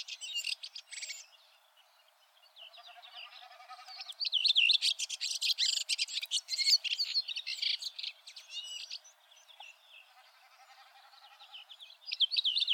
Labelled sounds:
Redwing (Turdus iliacus)
- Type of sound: song